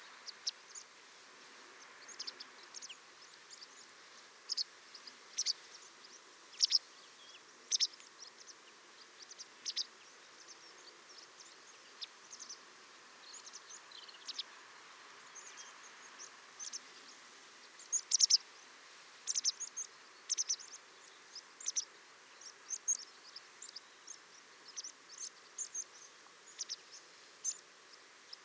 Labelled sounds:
White Wagtail (Motacilla alba)
- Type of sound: flight call
- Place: Biscarrosse, Landes, Nouvelle-Aquitaine, France
- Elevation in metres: 20
- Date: 2019-10-20 09:00